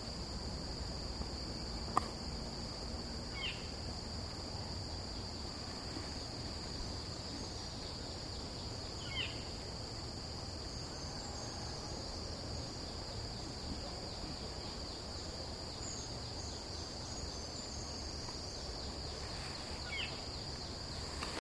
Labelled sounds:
Barred Cuckooshrike (Coracina lineata)
- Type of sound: call